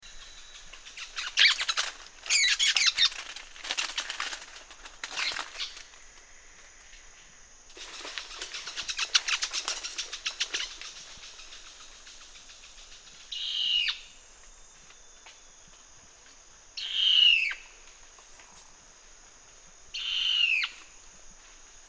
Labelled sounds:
Chestnut-winged Foliage-gleaner (Dendroma erythroptera)
- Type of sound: call
- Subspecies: erythroptera
- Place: Cocococha, Explorer's Inn, Madre de Dios, Peru
- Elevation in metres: 150
- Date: 2011-04-10 07:30